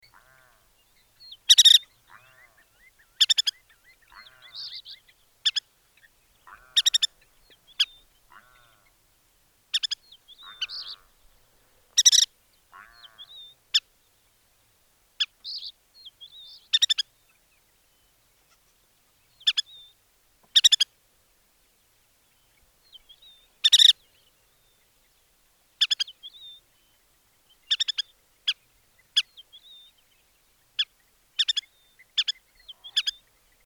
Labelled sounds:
Collared Pratincole (Glareola pratincola)
- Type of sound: call
- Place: Liuwa Plains NP, Western Province, Zambia
- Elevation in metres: 1000
- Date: 2022-10-15 07:00
- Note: aggitated by my presence